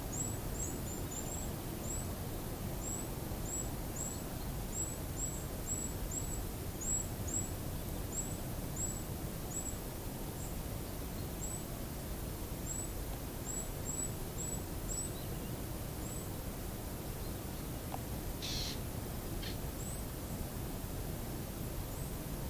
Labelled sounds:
Eurasian Reed Warbler (Acrocephalus scirpaceus)
- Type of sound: call